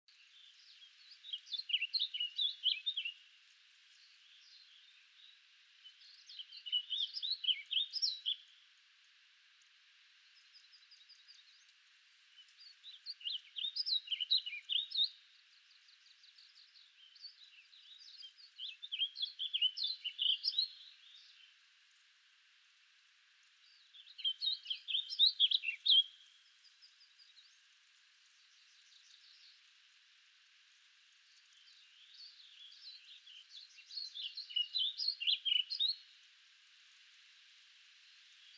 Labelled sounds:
Warbling Vireo (Vireo gilvus)
- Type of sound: song
- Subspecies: brewsteri
- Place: Kingston Canyon, Toiyabe Range, Nevada, United States
- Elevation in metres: 2200
- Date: 2018-06-05 18:53